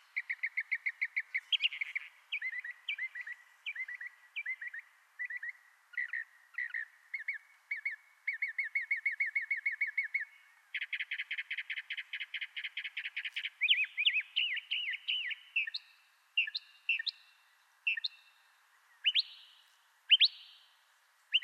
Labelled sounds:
Northern Mockingbird (Mimus polyglottos)
- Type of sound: song